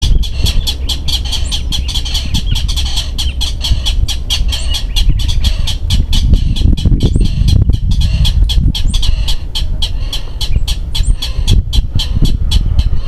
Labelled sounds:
Mangrove Rail (Rallus longirostris)
- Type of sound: song
- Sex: female, male
- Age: adult
- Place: Grossos, Rio Grande do Norte, Brazil
- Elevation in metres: 10
- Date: 2017-10-15 10:22